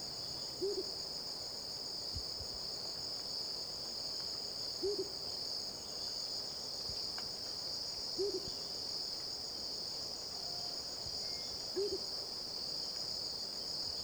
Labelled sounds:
Rufous Motmot (Baryphthengus martii)
- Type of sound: song